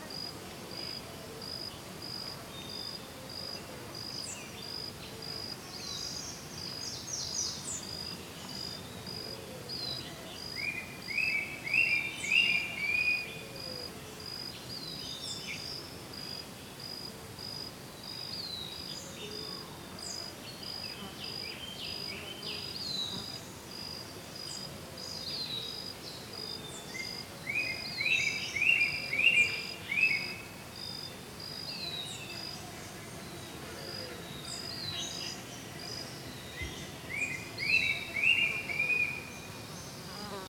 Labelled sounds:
Bright-rumped Attila (Attila spadiceus)